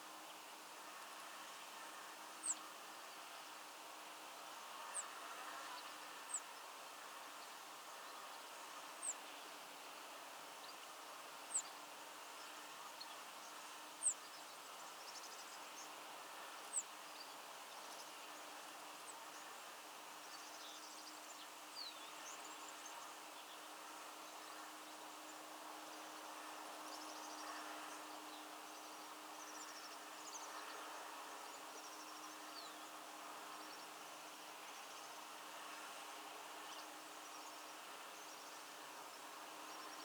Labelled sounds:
Rock Bunting (Emberiza cia)